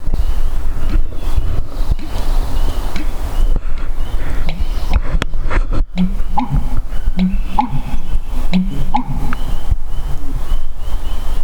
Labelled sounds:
American Bittern (Botaurus lentiginosus)
- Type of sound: song
- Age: adult
- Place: Germfask Township (near Seney), Schoolcraft County, Michigan, United States
- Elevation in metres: 220
- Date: 2021-05-14 11:30
- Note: Heard the bird from the other side of the F Pond, and tracked it by sound to a near location for this recording. Never saw the bird. Voice came from swampy area with cattails, Swamp Sparrows, Red-winged Blackbirds, and other marsh birds. It was clear and sunny at the time of the recording, but clouds were mounting and it rained about an hour later